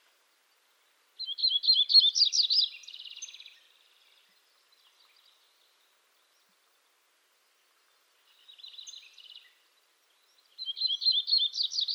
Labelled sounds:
Audubon's Warbler (Setophaga auduboni)
- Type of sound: song